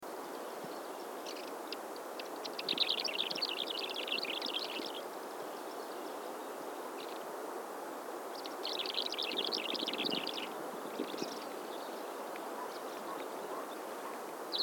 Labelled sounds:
Mediterranean Short-toed Lark (Alaudala rufescens)
- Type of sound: song
- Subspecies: rufescens
- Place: Maxorata (near La Oliva), Las Palmas, Canary Islands, Spain
- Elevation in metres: 50
- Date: 2012-02-25 10:40